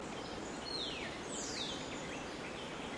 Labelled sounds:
Red-headed Malimbe (Malimbus rubricollis)
- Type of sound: call
- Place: Palmci estate, Boubo, Sud-Bandama, Ivory Coast
- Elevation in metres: 100
- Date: 2016-09-16 09:30